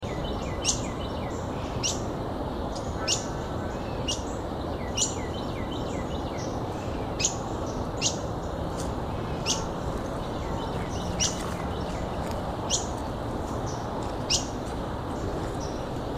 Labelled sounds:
Connecticut Warbler (Oporornis agilis)
- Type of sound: call
- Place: Palmyra, NJ, United States
- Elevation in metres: 5
- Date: 2008-10-04